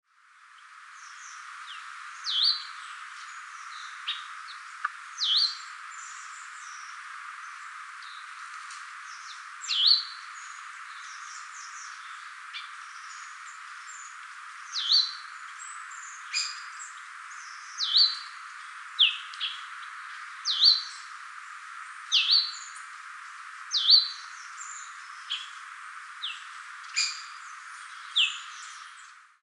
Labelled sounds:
Hutton's Vireo (Vireo huttoni)
- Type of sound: song
- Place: La Cima, Distrito Federal, Mexico
- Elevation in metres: 3100
- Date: 2016-02-27 10:40